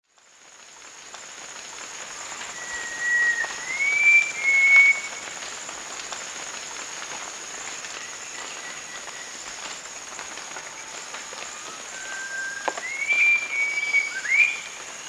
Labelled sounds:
Rufous-crowned Babbler (Malacopteron magnum)
- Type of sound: song
- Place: Danum Valley, Sabah, Borneo, Malaysia
- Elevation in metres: 240